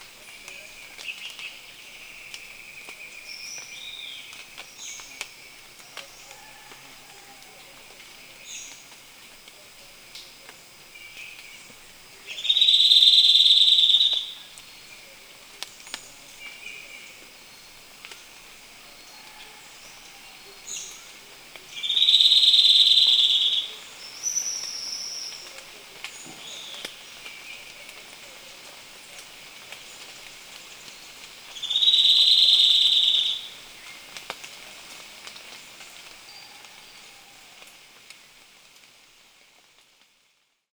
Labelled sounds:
Scalloped Antbird (Myrmoderus ruficauda)
- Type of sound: canto